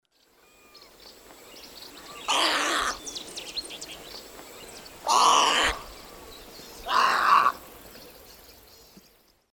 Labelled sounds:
Snowy Egret (Egretta thula)
- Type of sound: call
- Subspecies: thula
- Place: Manabí: La Segua marsh (Chone lakes), Ecuador
- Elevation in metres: 20